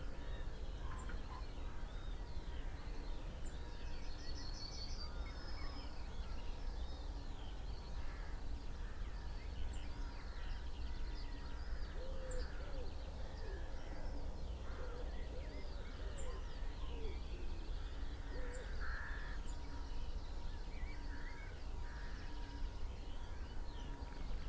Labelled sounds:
Carrion Crow (Corvus corone)